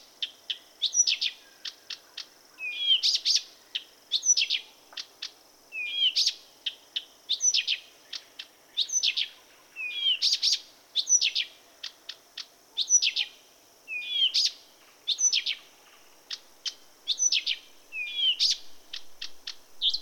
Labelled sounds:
Blyth's Reed Warbler (Acrocephalus dumetorum)